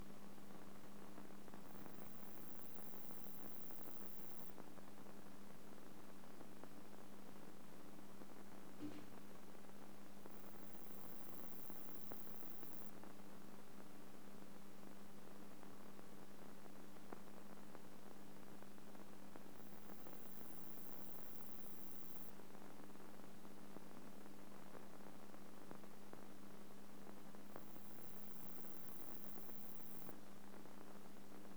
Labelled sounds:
Whitish Meadow Katydid (Conocephalus albescens)
- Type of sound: calling song
- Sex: male
- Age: adult
- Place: New South Wales, Sydney, Australia
- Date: 1983-01-17
- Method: studio recording
- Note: Filename: coal8209_250.wav; light: position-detection lamp?; recorder: Racal; microphone: B&K 1/4; tape no.: R82-5; Tier in Drosophila-Glas singend